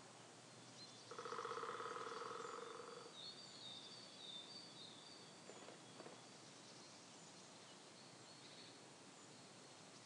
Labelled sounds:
White-backed Woodpecker (Dendrocopos leucotos)
- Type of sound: drumming